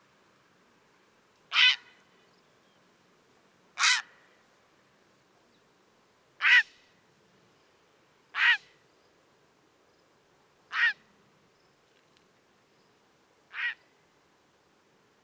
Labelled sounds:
Grey Heron (Ardea cinerea)
- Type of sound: flight call
- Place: Hyllekrog, Denmark
- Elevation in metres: 0
- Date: 2010-08-17 20:24